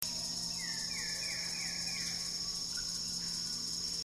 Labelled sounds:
Sooty Antbird (Percnostola fortis)
- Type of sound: song
- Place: Explorer's Inn, Tambopata, Peru
- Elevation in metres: 100
- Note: Former mystery 1387